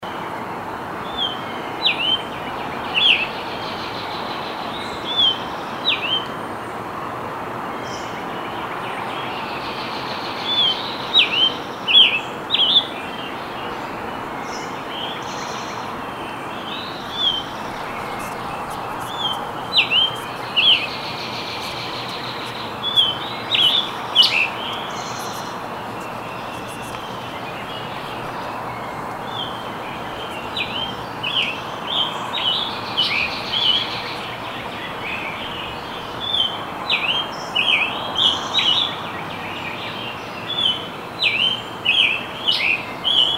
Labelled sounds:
Scarlet Tanager (Piranga olivacea)
- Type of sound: song
- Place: Sharp's Ridge Memorial Park, Knoxville, Tennessee, United States
- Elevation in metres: 300
- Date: 2012-05-20
- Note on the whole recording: from a bird behind a fruiting Red Mulberry tree